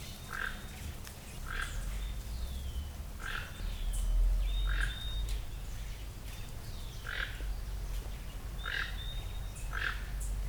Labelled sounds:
Toco Toucan (Ramphastos toco)
- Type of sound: song
- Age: adult
- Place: Caturaí-Goiás Rio dos peixes, Brazil
- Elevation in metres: 700
- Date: 2023-05-09 9:39
- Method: in the hand